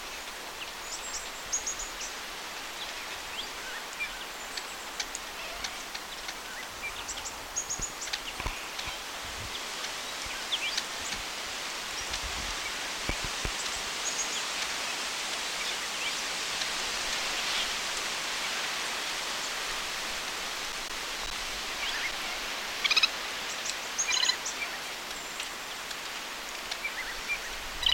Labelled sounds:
Red-capped Parrot (Purpureicephalus spurius)
- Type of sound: call
- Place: Lake Seppings, City of Albany, Western Australia, Australia
- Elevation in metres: 0
- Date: 2021-12-07 17:00
- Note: High-pass filter run in Audacity to remove some background noise